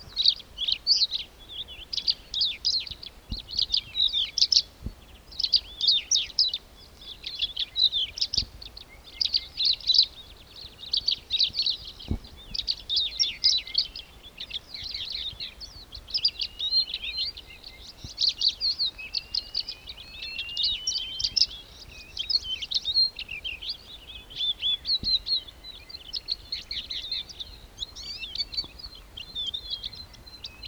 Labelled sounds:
Melodious Lark (Mirafra cheniana)